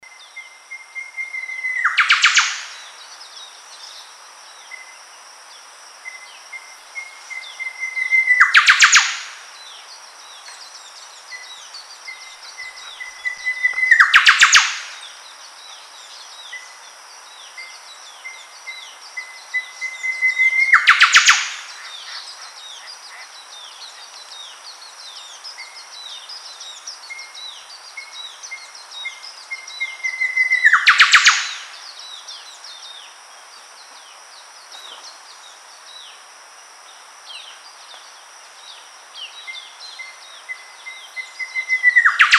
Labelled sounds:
Oriole Whistler (Pachycephala orioloides)
- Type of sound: song
- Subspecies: centralis
- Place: Kolombangara, Hambere-Camp Prof route 450-600m, New Georgia Group, Western Province, Solomon Islands
- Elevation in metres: 520
- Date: 2015-09-05 12:25